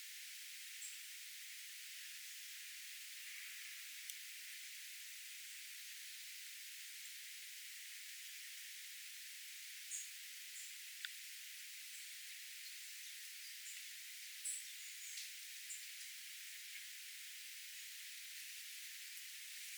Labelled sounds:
Common Chiffchaff (Phylloscopus collybita)
- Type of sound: call